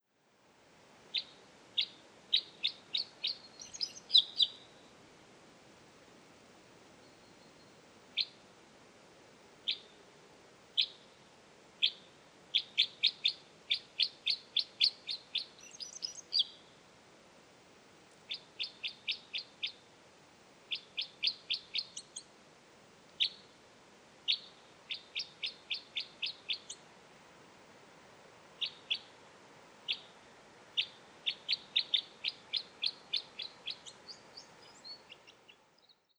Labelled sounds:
Red Crossbill (Loxia curvirostra)
- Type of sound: flight call
- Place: Umeå stad, Västerbottens län, Sweden
- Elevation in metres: 10
- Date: 2022-03-03 10:00